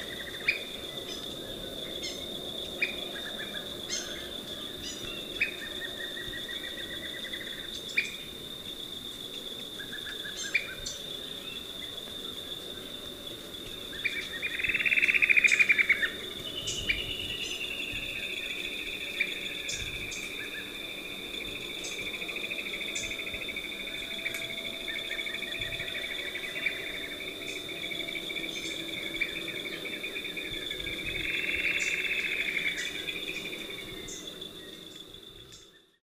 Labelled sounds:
Black-capped Antwren (Herpsilochmus atricapillus)
- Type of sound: song